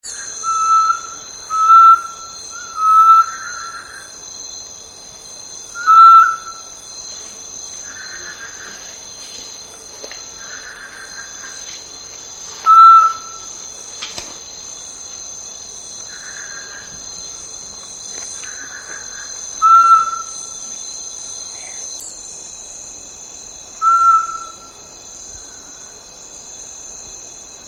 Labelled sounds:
Sulawesi Scops Owl (Otus manadensis)
- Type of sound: call, song
- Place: Dumoga Bone National Park, Sulawesi, Indonesia
- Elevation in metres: 1300
- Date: 1989-07-20 20:30
- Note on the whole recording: Rapid calls with go back to normal intervals in between 6-8 seconds